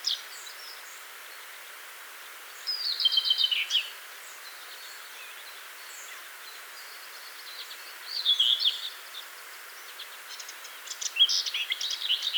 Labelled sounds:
Common Whitethroat (Curruca communis)